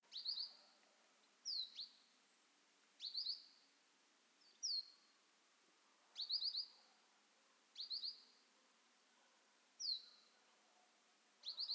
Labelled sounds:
Atlantic Canary (Serinus canaria)
- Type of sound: call
- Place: Isla de la Palma (near Tijarafe), Santa Cruz de Tenerife, Canary Islands, Spain
- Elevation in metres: 1000
- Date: 2013-02-19 18:00